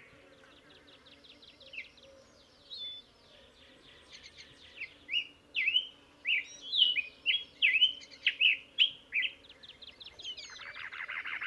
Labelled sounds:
Hepatic Tanager (Piranga hepatica)
- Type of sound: song